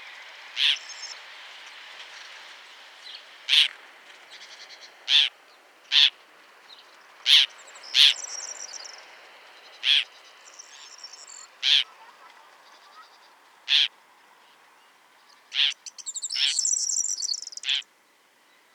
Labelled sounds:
Eurasian Hoopoe (Upupa epops)